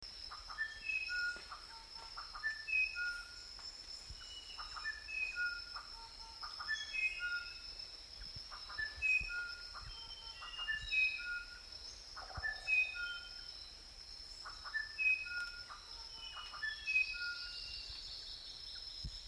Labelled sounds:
Song Wren (Cyphorhinus phaeocephalus)
- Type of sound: song
- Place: Loma Alta, Guayas, Ecuador
- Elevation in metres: 250
- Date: 2006-09-10 9:00